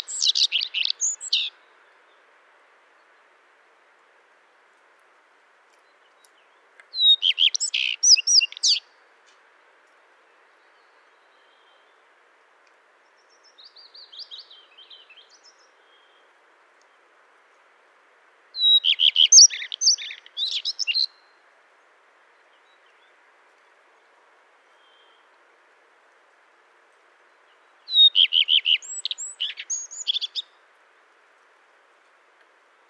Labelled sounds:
Common Redstart (Phoenicurus phoenicurus)
- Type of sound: song